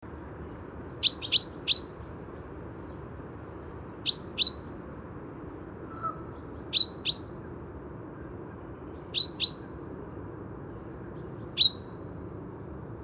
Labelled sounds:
Common Chaffinch (Fringilla coelebs)
- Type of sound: call
- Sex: male, uncertain
- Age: adult
- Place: Bois de Vincennes, Paris, Île-de-France, France
- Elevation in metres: 60
- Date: 2019-11-30 08:00